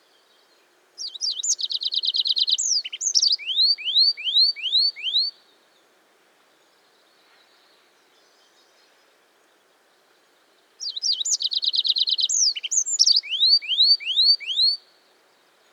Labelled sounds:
Olive-backed Pipit (Anthus hodgsoni)
- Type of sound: song
- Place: Slyudyansky District, Irkutskaya oblast, Russian Federation
- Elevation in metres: 500
- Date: 2019-06-26 05:00